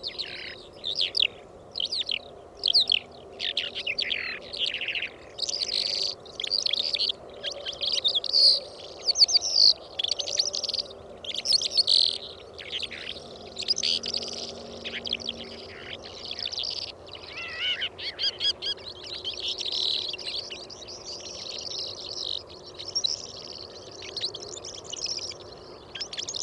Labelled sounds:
Calandra Lark (Melanocorypha calandra)